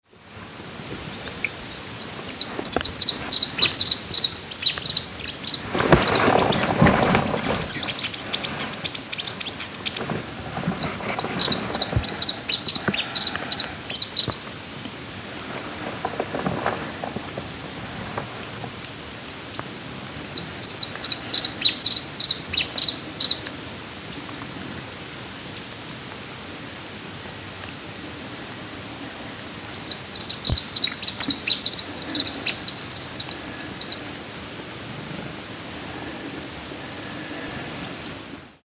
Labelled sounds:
Glossy Flowerpiercer (Diglossa lafresnayii)
- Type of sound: song
- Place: Morona-Santiago: Páramo de Matanga, Ecuador
- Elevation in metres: 3060
- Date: 1996-02-08 07:00